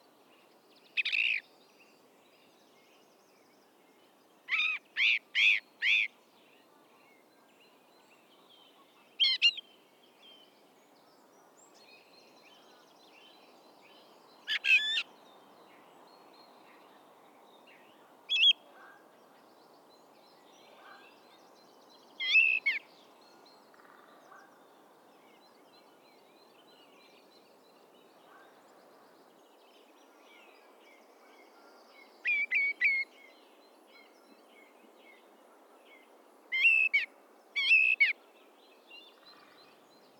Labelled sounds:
Song Thrush (Turdus philomelos)
- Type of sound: song
- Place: Askö, Västerås, Sweden
- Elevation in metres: 10
- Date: 2015-04-09 06:02
- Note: Slow tempo song from a bird in the top of a low tree. Wind noise filtered